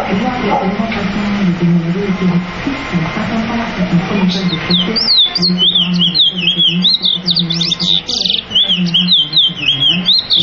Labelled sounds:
Chestnut-bellied Seed Finch (Sporophila angolensis)
- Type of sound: song